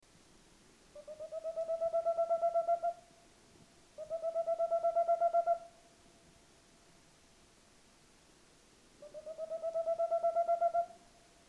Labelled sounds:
Boreal Owl (Aegolius funereus)
- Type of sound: song
- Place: Tivedens National Park, Västergötland, Sweden
- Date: 2011-03-19 21:58